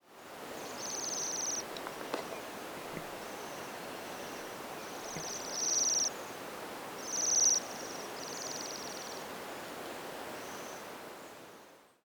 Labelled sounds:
Bohemian Waxwing (Bombycilla garrulus)
- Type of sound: flight call
- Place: Sääre, Torgu vald, Saaremaa, Estonia
- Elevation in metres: 10
- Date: 2023-10-24 08:30